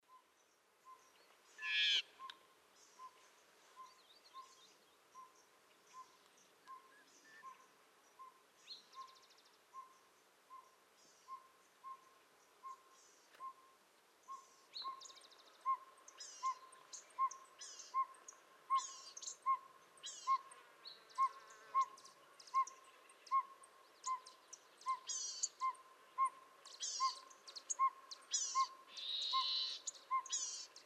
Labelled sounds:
Northern Pygmy Owl (Glaucidium californicum)
- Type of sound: call, song
- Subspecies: pinicola
- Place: Heliograph Peak, Pinaleno Mtns, Graham County, Arizona, United States
- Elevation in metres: 2700
- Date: 2015-06-04 08:09
- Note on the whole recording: Individual No 2 (No 1 applies to all recordings before 7 a.m., a couple of kilometers away from No 2), 2nd recording, in response to playback; species/subspecies uncertain: Phillips et al. 1964 map these mountains as "gnoma?"; to me this sounds more like pinicola/californicum, but I am not expert (is it tempo or speed that matters?) (there seems to be an element of syncopation in this recording, more like gnoma?). This area is a biogeographic mix